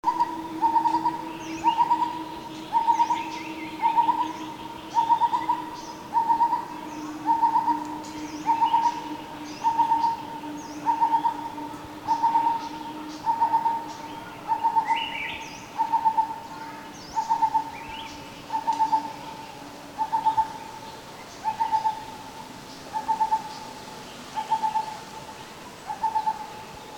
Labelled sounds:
Lineated Barbet (Psilopogon lineatus)
- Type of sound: call
- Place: Wat Phra Phutthabat Noi, Saraburi, Thailand
- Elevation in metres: 100
- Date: 2014-03-10 08:00